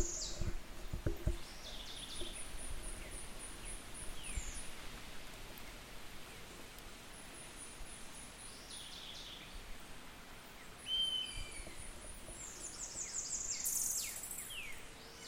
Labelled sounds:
Grey-lined Hawk (Buteo nitidus)
- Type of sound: song